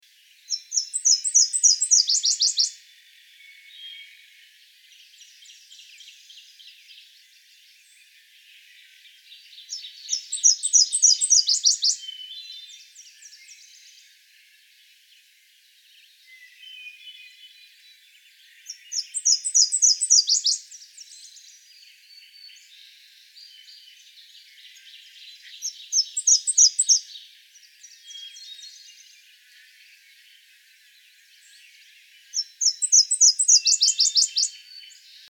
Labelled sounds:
Nashville Warbler (Leiothlypis ruficapilla)
- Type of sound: song
- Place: Stony River Road, Lake Co., Minnesota, United States
- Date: 2007-06-11 09:30